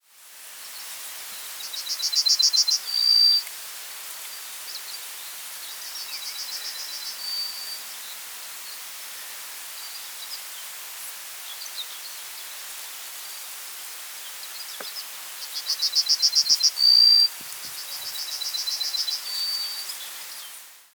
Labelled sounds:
Yellowhammer (Emberiza citrinella)
- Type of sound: song
- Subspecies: citrinella
- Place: Solonka, Pustomytivs'kyi district, Lviv Oblast, Ukraine
- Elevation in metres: 300
- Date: 2017-06-20 12:00